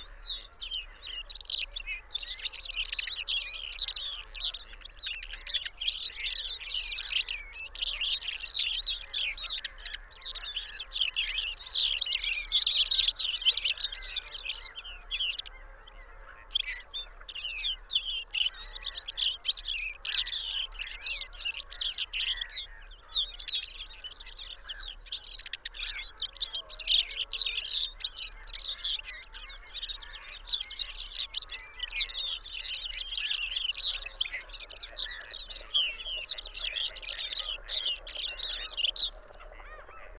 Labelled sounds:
Lapland Longspur (Calcarius lapponicus)
- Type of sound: song